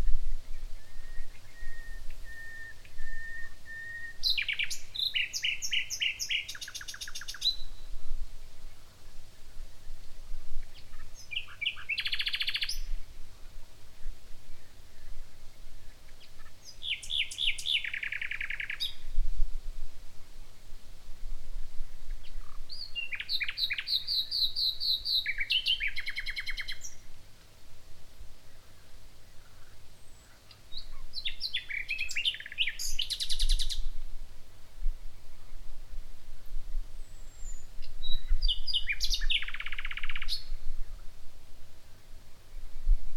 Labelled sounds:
Common Nightingale (Luscinia megarhynchos)
- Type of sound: song